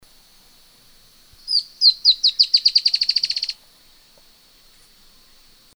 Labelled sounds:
Dusky-tailed Antbird (Drymophila malura)
- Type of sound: canto
- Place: PE Intervales, Ribeirao Grande-SP, São Paulo, Brazil
- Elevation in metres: 950
- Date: 2017-03-24 08:25